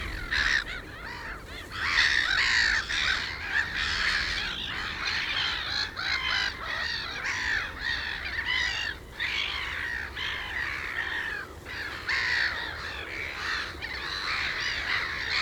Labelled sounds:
Black-headed Gull (Chroicocephalus ridibundus)
- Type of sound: call, flight call
- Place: City of Leeds (near Methley), West Yorkshire, England, United Kingdom
- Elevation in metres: 10
- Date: 1994-04-02
- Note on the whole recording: Black-headed gull calls ... not filtered ... parabolic